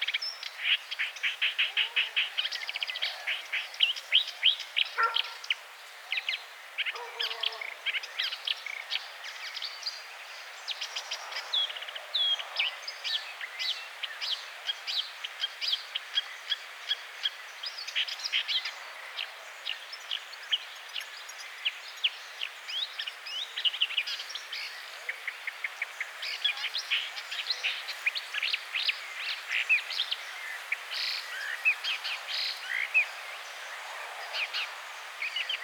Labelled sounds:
Marsh Warbler (Acrocephalus palustris)
- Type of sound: song